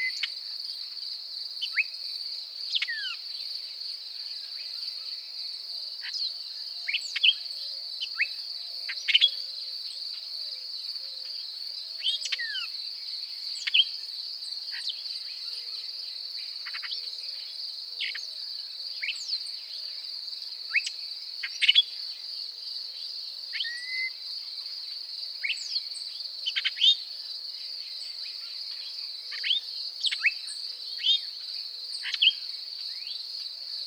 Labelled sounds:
Hooded Oriole (Icterus cucullatus)
- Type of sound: dawn song